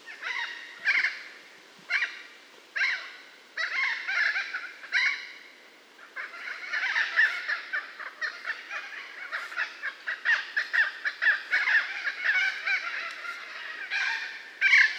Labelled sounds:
Thick-billed Parrot (Rhynchopsitta pachyrhyncha)
- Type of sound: call